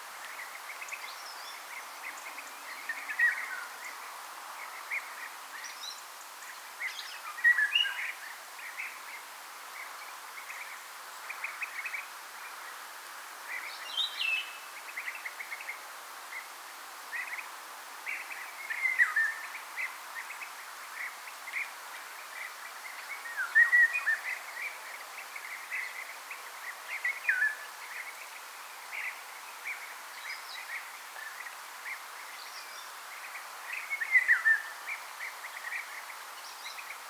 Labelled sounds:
European Bee-eater (Merops apiaster)
- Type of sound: call